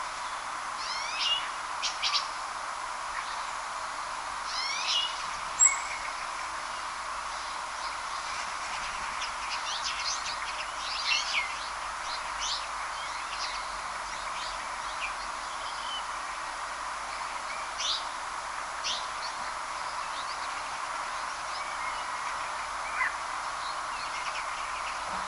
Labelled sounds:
Twite (Linaria flavirostris)
- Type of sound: call, song
- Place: Straumsbukta SNI, Norway
- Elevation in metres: 10
- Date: 2014-04-30 06:30
- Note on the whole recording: Zoom H6 DIY-mic in parabola